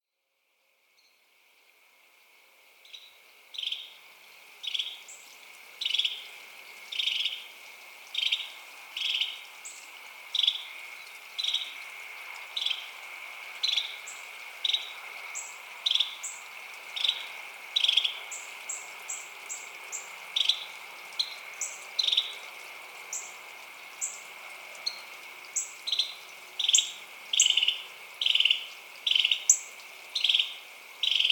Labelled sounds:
Carolina Wren (Thryothorus ludovicianus)
- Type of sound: call
- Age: adult
- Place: Alamo, Hidalgo County, Texas, United States
- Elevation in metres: 30
- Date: 2019-11-02 08:00